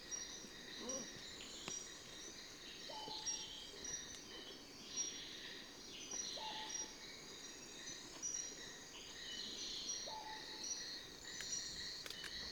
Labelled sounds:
Rufous-headed Ground Roller (Atelornis crossleyi)
- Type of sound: song